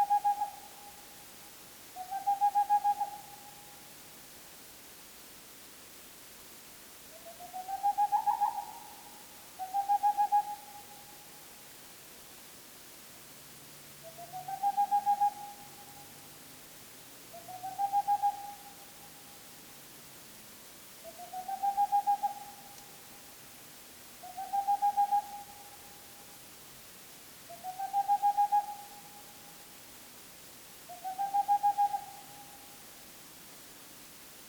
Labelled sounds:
Boreal Owl (Aegolius funereus)
- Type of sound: song